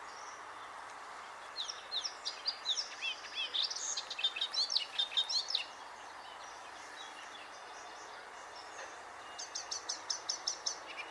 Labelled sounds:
Melodious Warbler (Hippolais polyglotta)